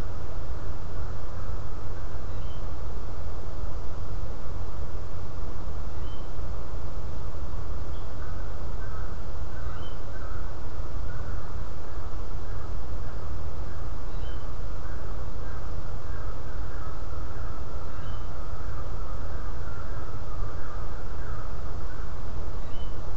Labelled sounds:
Black Tinamou (Tinamus osgoodi)
- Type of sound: song